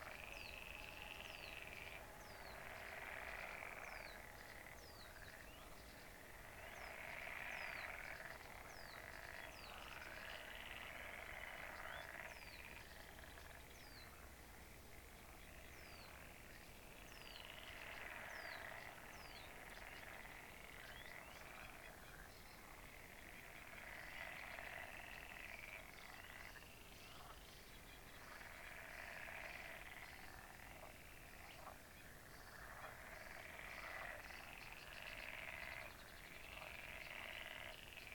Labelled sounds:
Baillon's Crake (Zapornia pusilla)
- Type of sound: song